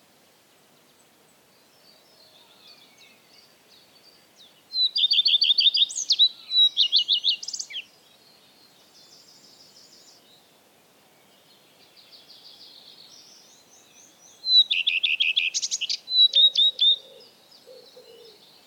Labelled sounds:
Common Redstart (Phoenicurus phoenicurus)
- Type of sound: song